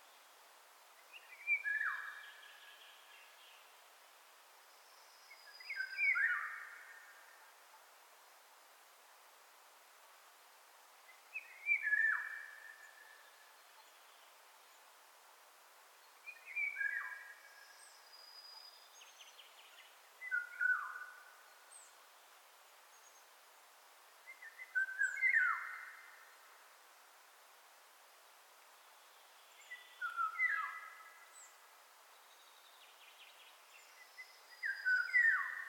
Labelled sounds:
Eurasian Golden Oriole (Oriolus oriolus)